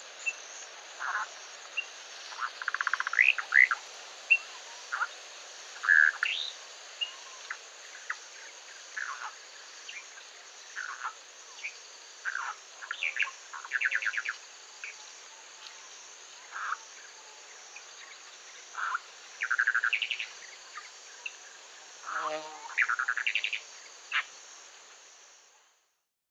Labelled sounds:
Greater Swamp Warbler (Acrocephalus rufescens)
- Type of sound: song